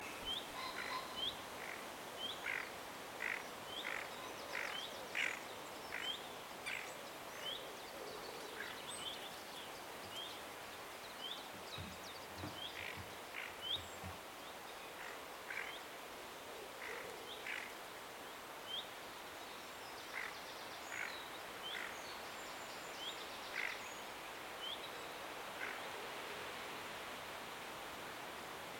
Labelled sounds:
Tufted Duck (Aythya fuligula)
- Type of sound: call
- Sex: male
- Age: adult
- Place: Great Britain (near Flitcham), Norfolk, England, United Kingdom
- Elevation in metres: 30
- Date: 2020-05-09 10:00